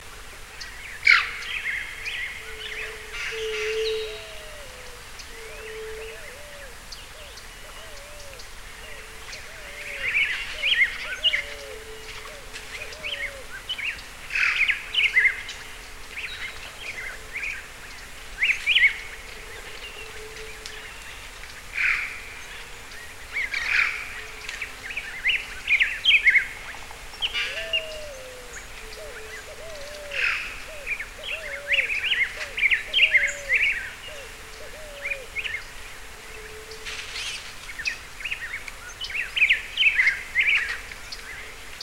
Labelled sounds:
Black-headed Grosbeak (Pheucticus melanocephalus)
- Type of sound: song
- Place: Panuco road, Sinaloa, Mexico
- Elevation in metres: 600
- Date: 2002-04-04 09:30